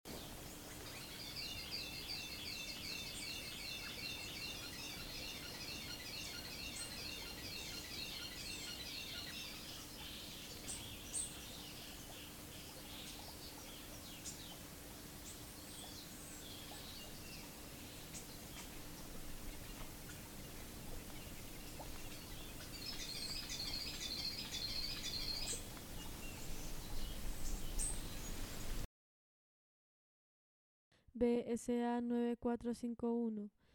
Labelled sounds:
Scarlet-bellied Mountain Tanager (Anisognathus igniventris)
- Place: Embalse del Sisga, vereda Arizona, Bosque alto andino, Colombia
- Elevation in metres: 2400
- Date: 1999-02-18